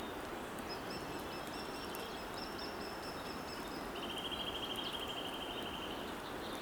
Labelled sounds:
Lesser Spotted Woodpecker (Dryobates minor)
- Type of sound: call
- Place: Klčovisko (Örtény), Kolárovo, Komárno, Nitriansky kraj, Slovakia
- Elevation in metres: 110
- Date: 2017-03-25 11:00
- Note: No filtering, part of long term recording Recorded in forest at river Váh